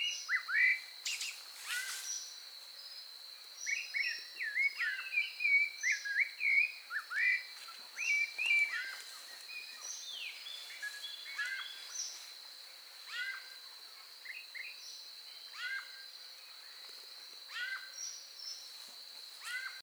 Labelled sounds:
Rufous-bellied Thrush (Turdus rufiventris)
- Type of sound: song